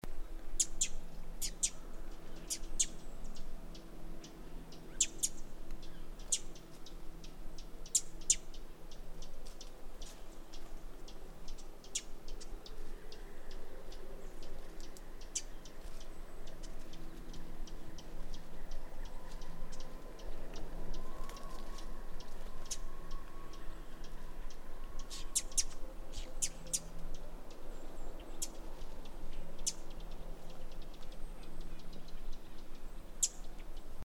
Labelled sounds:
Pacific Wren (Troglodytes pacificus)
- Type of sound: call
- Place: Rocky Point Bird Observatory, Metchosin, Vancouver Island, BC, Canada
- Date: 2012-10-11 08:06